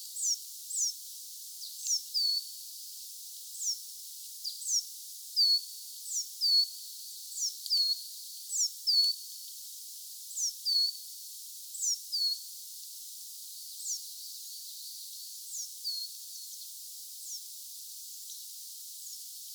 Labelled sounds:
Coal Tit (Periparus ater)
- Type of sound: alarm call
- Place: Pierre-Percée, Meurthe-et-Moselle, Grand Est, France
- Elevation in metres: 500
- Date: 2017-02-11 10:00